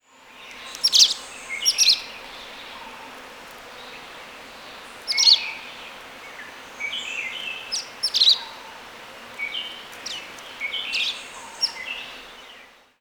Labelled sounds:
Mauritius Grey White-eye (Zosterops mauritianus)
- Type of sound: call
- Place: Black River Gorges National Park, Rivière Noire District, Mauritius
- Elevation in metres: 100
- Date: 2017-10-02 08:50
- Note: Responding to playback of Zosterops borbonicus calls